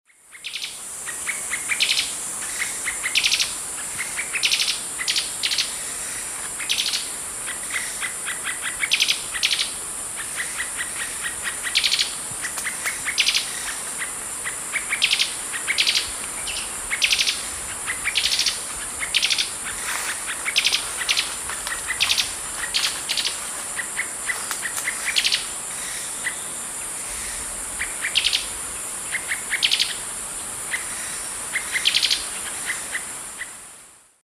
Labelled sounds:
Cinereous Antshrike (Thamnomanes caesius)
- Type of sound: call
- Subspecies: glaucus
- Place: Sucumbíos: Pañacocha, left (n) bank Río Napo, Ecuador
- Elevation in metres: 230